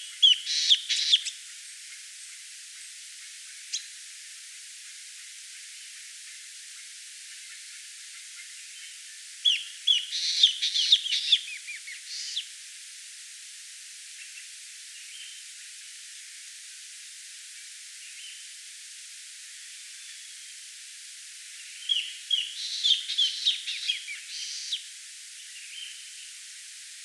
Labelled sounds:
Klages's Antbird (Drymophila klagesi)
- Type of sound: song